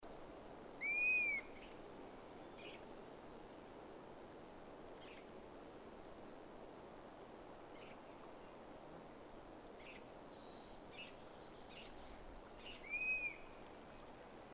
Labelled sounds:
Dusky-capped Flycatcher (Myiarchus tuberculifer)
- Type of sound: call
- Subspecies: olivascens
- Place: South Fork Cave Creek Canyon, Chiricahua Mountains, Cochise County, Arizona, United States
- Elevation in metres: 1700
- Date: 2011-06-26 10:06
- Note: two peeur calls